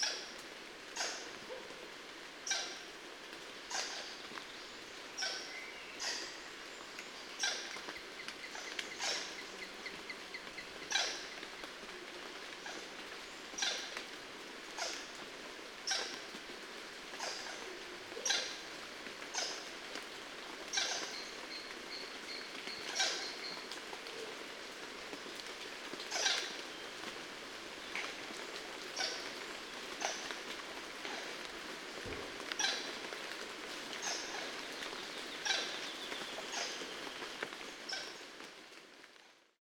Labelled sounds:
Blue Coua (Coua caerulea)
- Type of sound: call